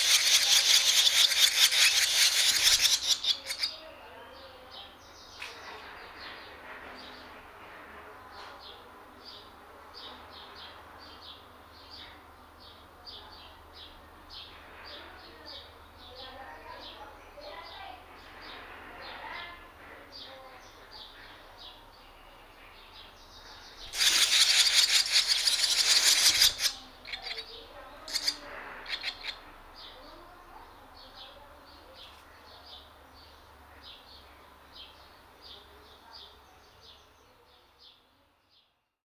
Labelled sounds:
Barn Swallow (Hirundo rustica)
- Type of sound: begging call